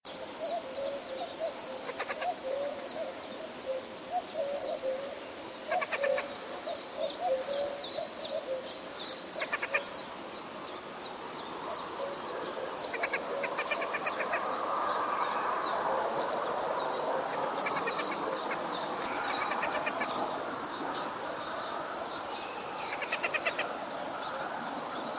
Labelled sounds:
Hen Harrier (Circus cyaneus)
- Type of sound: flight call
- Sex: male
- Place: Béruges, Vienne, Poitou-Charentes, France
- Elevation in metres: 130
- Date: 2012-03-31 07:30
- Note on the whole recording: This male was flying alone over a plot of forest in regeneration (suitable for nesting). Two females were seen later. A kind of courtship song (or call) produced with big excitement